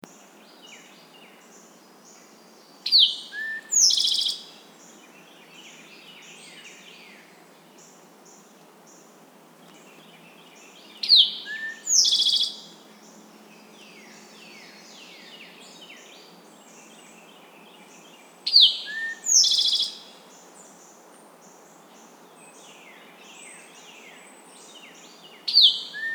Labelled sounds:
Eastern Towhee (Pipilo erythrophthalmus)
- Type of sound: song
- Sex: male
- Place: Brown County State Park, Brown County, Indiana, United States
- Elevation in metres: 280
- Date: 2017-07-03 14:55